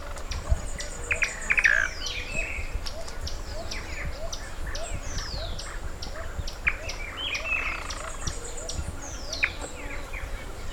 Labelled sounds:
Slaty-headed Tody-Flycatcher (Poecilotriccus sylvia)
- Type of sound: song
- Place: left bank of Rio Uraricuera, just east of BR-174, Roraima, Brazil
- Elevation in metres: 80
- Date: 2017-01-26 07:30